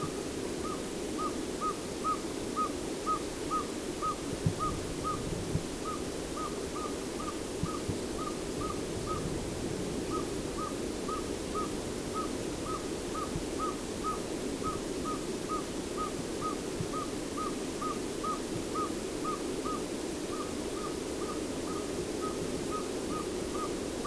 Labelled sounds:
Northern Saw-whet Owl (Aegolius acadicus)
- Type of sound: call